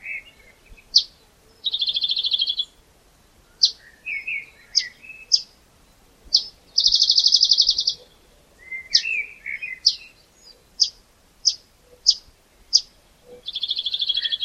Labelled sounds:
Eastern Bonelli's Warbler (Phylloscopus orientalis)